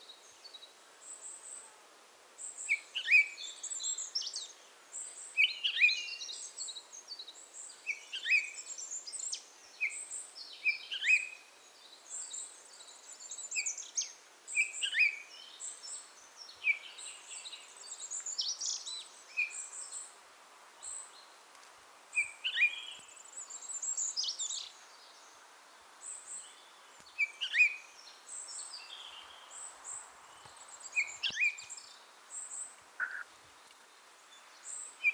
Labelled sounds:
Tenerife Blue Chaffinch (Fringilla teydea)